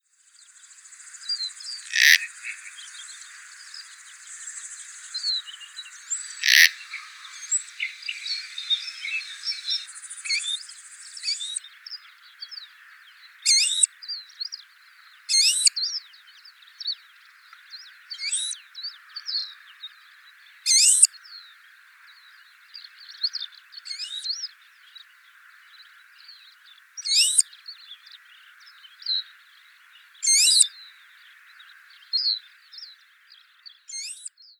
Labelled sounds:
Marsh Owl (Asio capensis)
- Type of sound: begging call, call
- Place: Klerksdorp, Southern DC, North West, South Africa
- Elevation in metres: 1400
- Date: 2019-06-28 06:30
- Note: At first there is adult Marsh Owl, followed by begging juvenile